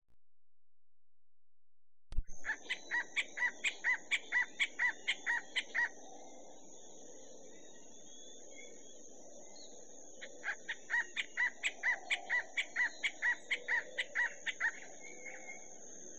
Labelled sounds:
Jet Antbird (Cercomacra nigricans)
- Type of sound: song
- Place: Old Gamboa Road, Panama Province, Panama
- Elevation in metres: 0
- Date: 2012-03-03 07:30
- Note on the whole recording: Natural vocalization of male, cuts made between phrases